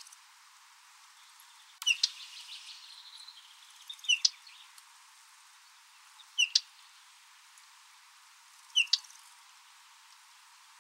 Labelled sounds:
Whinchat (Saxicola rubetra)
- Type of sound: call